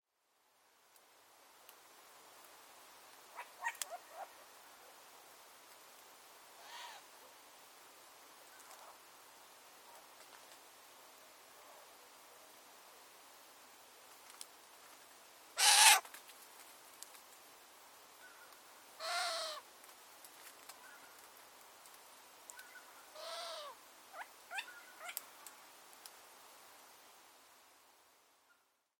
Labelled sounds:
Long-eared Owl (Asio otus)
- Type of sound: alarm call, call
- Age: adult
- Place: Gmina Goczałkowice-Zdrój (near Chybie), Cieszyn County, Silesian Voivodeship, Poland
- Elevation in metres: 260
- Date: 2021-11-20 19:00